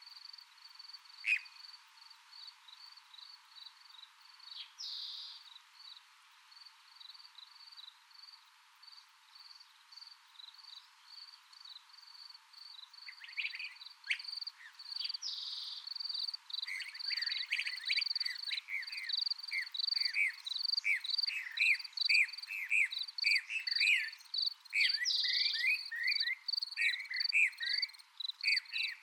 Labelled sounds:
Brown-crested Flycatcher (Myiarchus tyrannulus)
- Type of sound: call